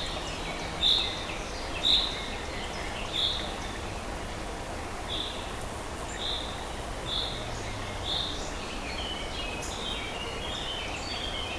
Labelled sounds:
Common Chaffinch (Fringilla coelebs)
- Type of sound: call